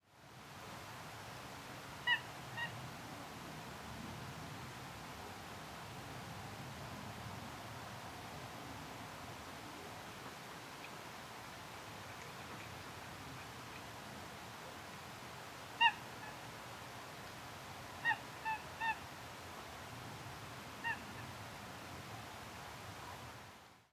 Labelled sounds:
Eurasian Coot (Fulica atra)
- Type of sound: nocturnal flight call
- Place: Acquapendente, Province of Viterbo, Lazio, Italy
- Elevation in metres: 400
- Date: 2024-03-13 20:45